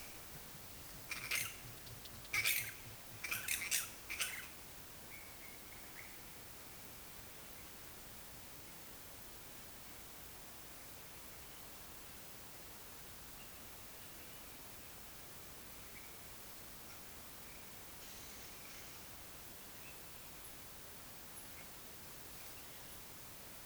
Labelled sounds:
Gray-headed Flying Fox (Pteropus poliocephalus)
- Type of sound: social call
- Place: Lethbridge, Golden Plains Shire, Victoria, Australia
- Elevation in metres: 260
- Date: 2023-11-14 00:05
- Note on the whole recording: Recorded in open Yellow Gum E. leucoxylon woodland, with farmland nearby, and adjacent to national park. No modifications made to recording